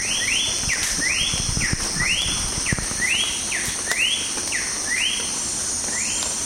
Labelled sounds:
Orange-backed Troupial (Icterus croconotus)
- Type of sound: song
- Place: Orellana, Ecuador
- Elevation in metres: 280
- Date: 2014-12-05 07:00
- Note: in secondary forest